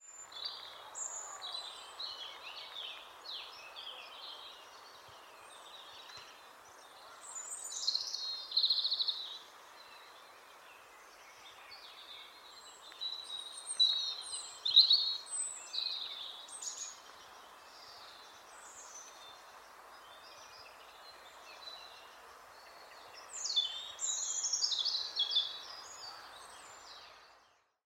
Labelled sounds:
European Robin (Erithacus rubecula)
- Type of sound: song
- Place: Estuário do Âncora, Caminha, Viana do Castelo, Portugal
- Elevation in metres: 0
- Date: 2022-03-25 18:18